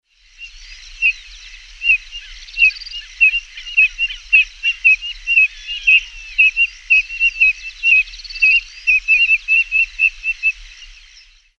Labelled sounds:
Spotted Nothura (Nothura maculosa)
- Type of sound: song
- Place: Tapalque, Buenos Aires, Argentina
- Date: 2004-04-01